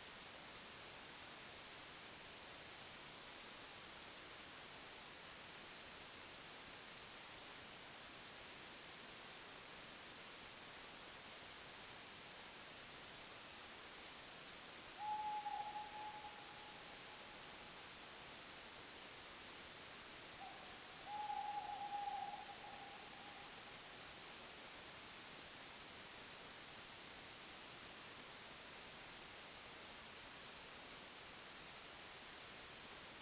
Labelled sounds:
Tawny Owl (Strix aluco)
- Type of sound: song